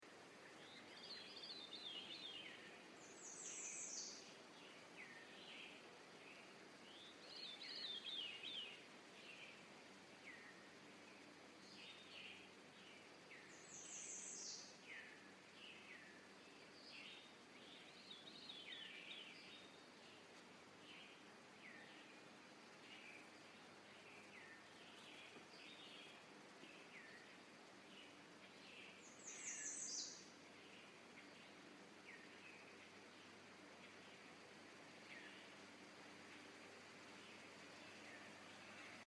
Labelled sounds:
Veery (Catharus fuscescens)
- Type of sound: song
- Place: Orwell (near Richland), Oswego County, New York, United States
- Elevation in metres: 300
- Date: 2016-06-20 18:30
- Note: The bird I'm trying to identify is the one making what I can only describe as the strange and beautiful SPIRALING, downward-trilling song that starts immediately at 0:00, then repeats at 0:07 and 0:18... You can hear what I'm guessing is a warbler chirping (short bursts of chirps) in the "foreground" (ie., closer to the recording device) whose call is thus louder than the song I'm trying to identify. I have limited knowledge, but there are many warblers in our area and I have seen "shy," small, yellow birds flitting through the treetops that I suspect are warblers, and based on listening to other files on this site, I have (perhaps incorrectly?) identified the "foreground" (louder, chirping) bird as some sort of warbler, and thus suspected that the Mystery Bird is also a warbler of some kind. However, I've listened to recordings on many sites including this one, and have never heard anything like it - nor have I read what seems to be a description of the song in Audubon... It seems to me that there may be a call-and-response going on with the Mystery Bird's song being and the chirping of the other bird - this, however, may be an illusion and actually just coincidence... I have never seen the bird but it seems to come from high up in the tree canopy... In the evenings, from about 5:00pm to sunset, the forest is absolutely full of the sound of many Mystery Birds singing this song. In chorus, the song almost sounds mechanical -- in fact, at first I thought they were some sort of mockingbird that was mimicking a car alarm. However, given the ubiquity of the song and the length of time we've heard this (7+ years now) I no longer think this to be the case... Whatever the Mystery Bird is, it seems very shy. Not only have I never been able to spot one singing, but they seem to recede from human contact. Eg., sometimes the bird sounds as though it's in our "backyard" but if I go out to record it and make noise such as the screen door slamming closed, the bird will seem to recede into the forest (sound gets fainter)... When walking through the forest in the evening, however, there are so many of these birds that the song is very audible... The area is rolling hills covered with farmland and successional forest. The immediate area where we hear this bird, however, is densely forested late successional forest of mostly hardwoods (maples, American basswood, beech, and yellow birch) mixed with spruce, fir and hemlocks, surrounding a lake (the Salmon River Reservoir) and streams. The forest floor is also very densely covered with shrubs, ferns, and berries... I have not modified this recording